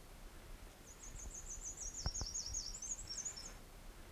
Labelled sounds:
Black-and-white Warbler (Mniotilta varia)
- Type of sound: song
- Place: Cape Breton Island (near Eskasoni), Cape Breton Regional Municipality, Nova Scotia, Canada
- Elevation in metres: 220
- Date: 2020-06-06 08:30
- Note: Habitat was spruce with not much deciduous in the uplands behind Eskasoni This has now been confirmed as a Black-and-white Warbler type B song